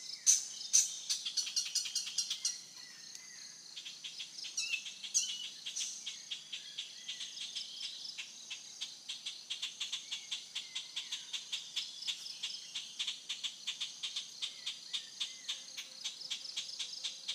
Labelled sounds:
Ochraceous Bulbul (Alophoixus ochraceus)